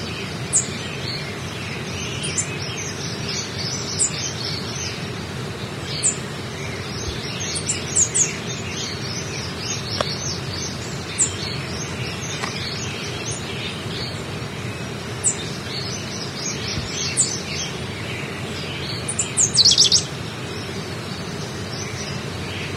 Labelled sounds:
Pale-headed Brushfinch (Atlapetes pallidiceps)
- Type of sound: song